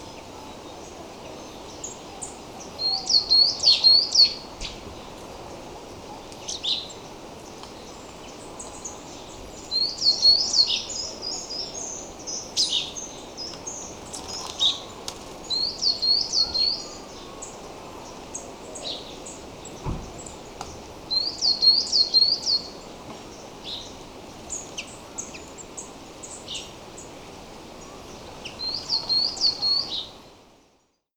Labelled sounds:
Coal Tit (Periparus ater)
- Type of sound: song